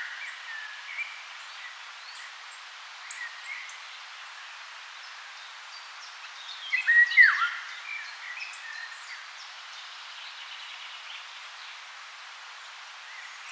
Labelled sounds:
Eurasian Golden Oriole (Oriolus oriolus)